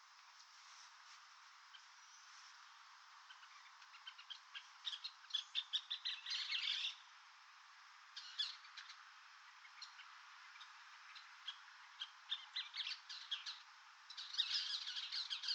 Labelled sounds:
Scissor-tailed Flycatcher (Tyrannus forficatus)
- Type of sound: call